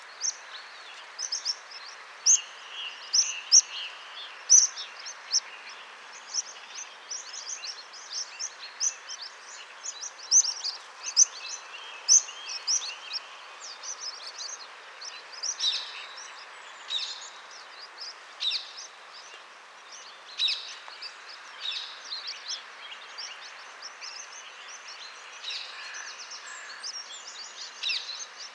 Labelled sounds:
Water Pipit (Anthus spinoletta)
- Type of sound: flight call
- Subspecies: spinoletta
- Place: Gif-sur-Yvette, Essonne, Île-de-France, France
- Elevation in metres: 70
- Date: 2020-01-11 08:30